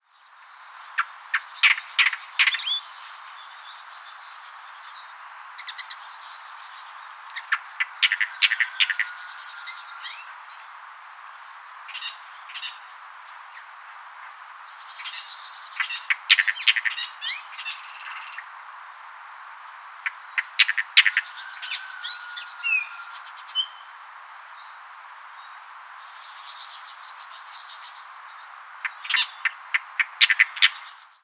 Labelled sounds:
Chilean Mockingbird (Mimus thenca)
- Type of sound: call
- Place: El Rodado (San Gabriel), Cordillera, Región Metropolitana, Chile
- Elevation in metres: 1300
- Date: 2015-09-26 17:30
- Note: The austral blackbird was perched on the top a tree singing these calls meanwhile the flock were feeding in the ground